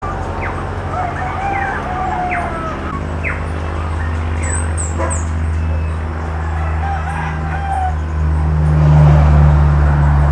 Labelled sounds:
Cinnamon Hummingbird (Amazilia rutila)
- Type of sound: flight call
- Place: Chomes, Puntarenas, Costa Rica
- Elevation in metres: 0
- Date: 2017-01-24 06:00